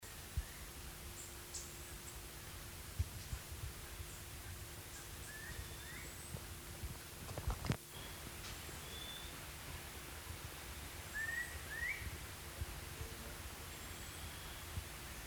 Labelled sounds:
Santa Marta Antpitta (Grallaria bangsi)
- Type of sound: song
- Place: Magdalena: San Lorenzo ridge, Sierra Nevada de Santa Marta, Colombia
- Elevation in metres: 2000
- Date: 2007-02-09 15:15
- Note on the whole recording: First 63 s natural, rest after playback. Humid forest. Krabbe (2008) cut 3. Tape reference: B 102-111, 114-122